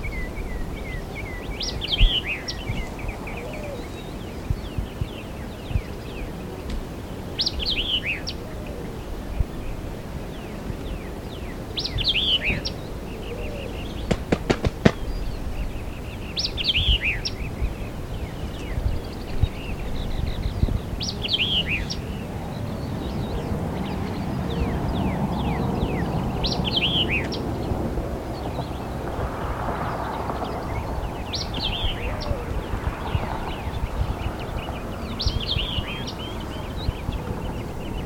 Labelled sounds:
White-eyed Vireo (Vireo griseus)
- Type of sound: song